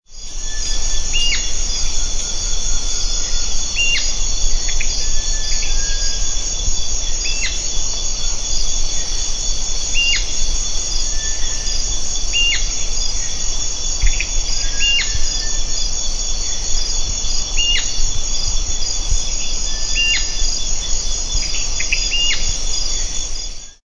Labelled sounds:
Amazonian Royal Flycatcher (Onychorhynchus coronatus)
- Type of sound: song?
- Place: Amazonia Lodge, Alto Madre de Dios, Peru
- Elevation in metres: 550
- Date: 2010-08-16 17:40
- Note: Singing at dusk